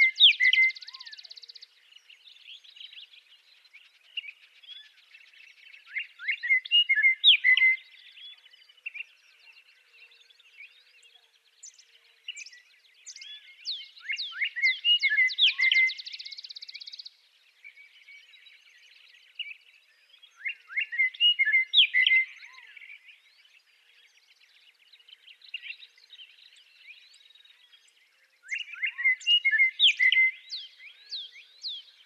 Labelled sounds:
Scott's Oriole (Icterus parisorum)
- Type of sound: dawn song